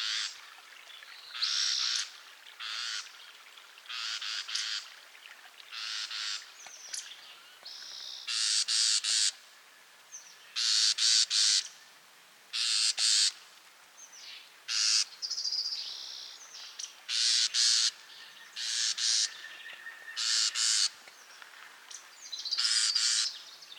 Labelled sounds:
Bewick's Wren (Thryomanes bewickii)
- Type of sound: call